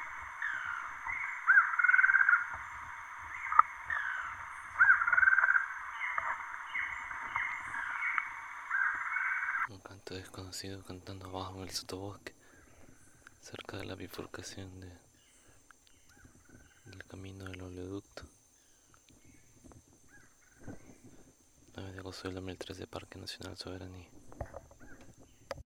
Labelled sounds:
Black-crowned Antshrike (Thamnophilus atrinucha)
- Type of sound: song